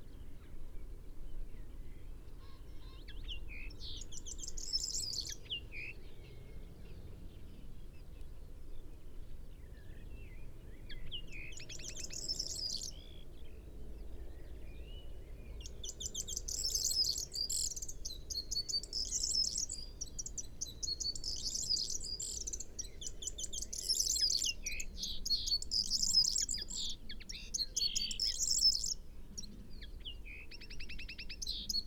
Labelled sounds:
Corn Bunting (Emberiza calandra)
- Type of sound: song